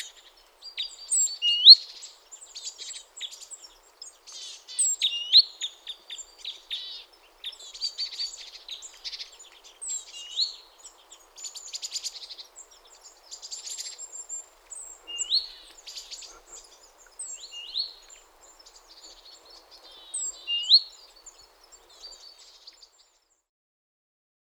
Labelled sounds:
Great Tit (Parus major)
- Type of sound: call